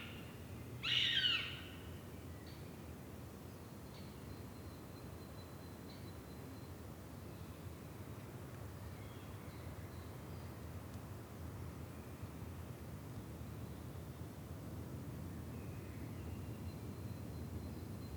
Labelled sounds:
Northern Goshawk (Accipiter gentilis)